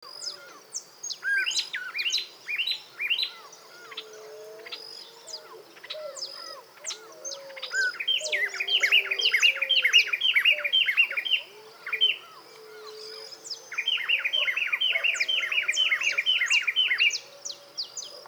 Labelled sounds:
Buff-breasted Wren (Cantorchilus leucotis)
- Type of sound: song
- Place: Iturama, Iturama, Minas Gerais, Brazil
- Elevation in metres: 480
- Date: 2021-03-25 07:00